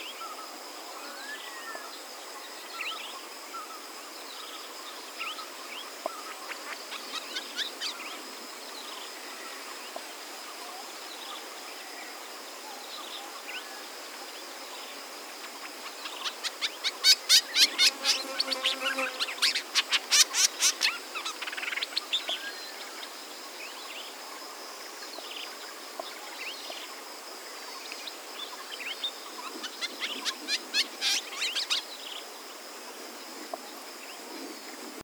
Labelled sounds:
Ashy Woodswallow (Artamus fuscus)
- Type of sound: song